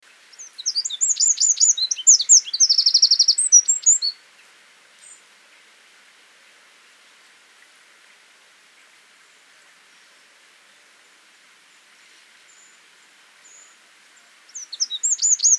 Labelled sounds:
Eurasian Wren (Troglodytes troglodytes)
- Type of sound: song
- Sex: male
- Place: Gmina Raszyn (near Raszyn), Pruszków County, Masovian Voivodeship, Poland
- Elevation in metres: 100
- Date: 2013-11-11 15:26
- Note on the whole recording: Autumn song, two birds was present